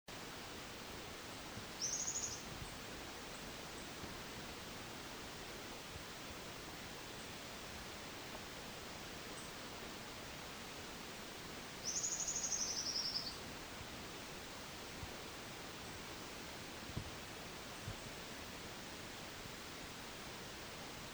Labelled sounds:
White-browed Gnatcatcher (Polioptila bilineata)
- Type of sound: song
- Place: Rio Bravo Research Area, Orange Walk Dist., Belize
- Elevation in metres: 100
- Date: 1994-02-17